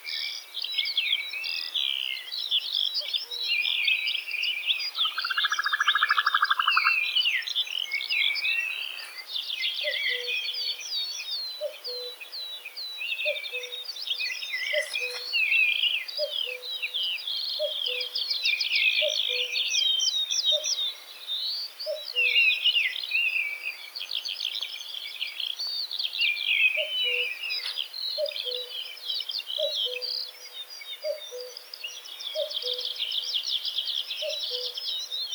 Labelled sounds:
Common Cuckoo (Cuculus canorus)
- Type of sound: call, song
- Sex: female, male
- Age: adult
- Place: Hendrik Mouweveld, Vierhouten, Netherlands
- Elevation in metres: 30
- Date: 2020-05-27 05:05